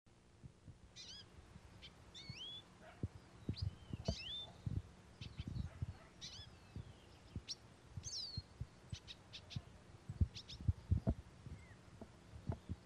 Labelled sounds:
Andean Siskin (Spinus spinescens)
- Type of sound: song
- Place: Fusagasuga, Vereda San Miguel, cerca al nacimiento del rio Chocho, Colombia
- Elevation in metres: 2510
- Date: 2006-12-12 06:15